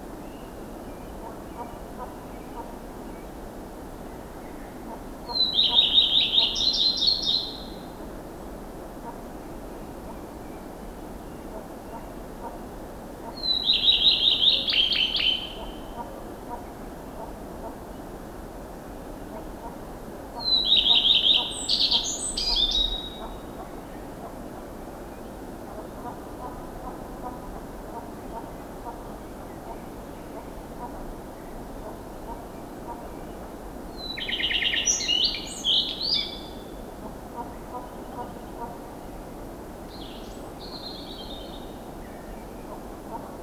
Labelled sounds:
Common Redstart (Phoenicurus phoenicurus)
- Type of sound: song